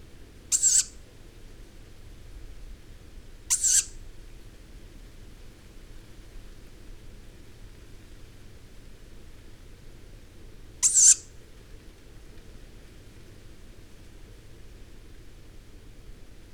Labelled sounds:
Tawny Owl (Strix aluco)
- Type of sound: call